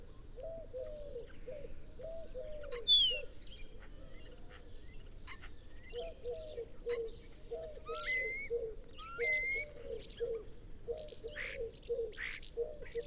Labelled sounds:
Common Starling (Sturnus vulgaris)
- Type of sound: call
- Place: Ryedale District (near Helperthorpe), North Yorkshire, England, United Kingdom
- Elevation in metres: 80
- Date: 2017-08-13 08:47
- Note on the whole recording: Starling call ... not filtered ... parabolic ... background noise